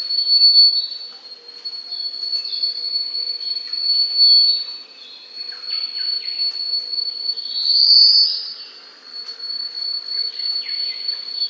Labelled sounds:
Fernwren (Oreoscopus gutturalis)
- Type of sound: song